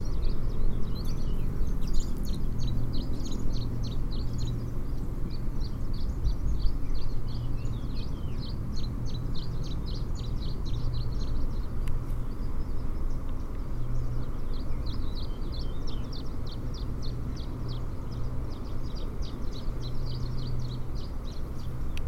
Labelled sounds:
Canary Islands Chiffchaff (Phylloscopus canariensis)
- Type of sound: call, song
- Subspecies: canariensis
- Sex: male
- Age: adult
- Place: Coast of Santa Cruz de Tenerife (Tenerife), Canary Islands, Spain
- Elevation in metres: 10
- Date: 2020-11-10 17:00
- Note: There were several males singing at the same time in the area